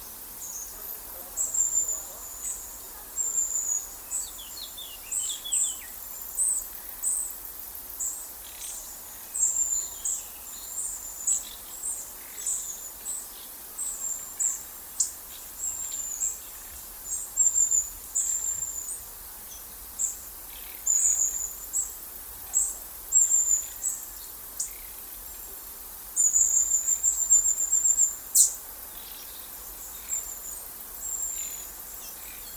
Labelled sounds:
Long-tailed Tit (Aegithalos caudatus)
- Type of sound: call
- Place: Estuário do Âncora, Caminha, Viana do Castelo, Portugal
- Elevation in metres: 0
- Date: 2022-08-07 12:50